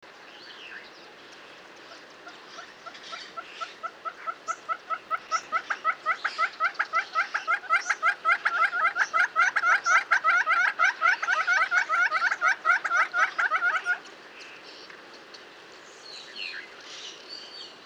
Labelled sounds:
Western Red-billed Hornbill (Tockus kempi)
- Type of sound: song
- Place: Fatick, Fatick, Senegal
- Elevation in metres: 0
- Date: 2007-01-31 08:30